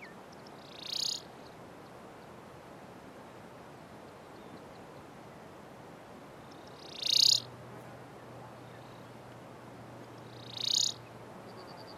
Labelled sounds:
Wailing Cisticola (Cisticola lais)
- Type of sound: call